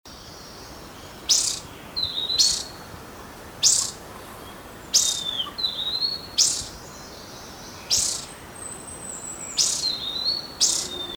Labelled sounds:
Grey-throated Babbler (Stachyris nigriceps)
- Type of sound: call
- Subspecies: nigriceps
- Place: Bompu Camp, Eaglenest, Arunachal Pradesh, India
- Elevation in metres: 1900
- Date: 2017-05-07 07:30